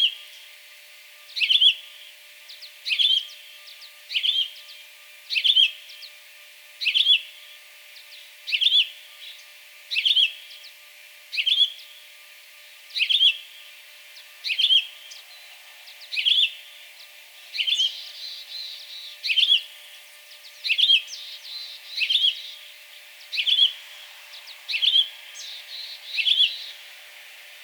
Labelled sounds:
Cassin's Finch (Haemorhous cassinii)
- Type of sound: call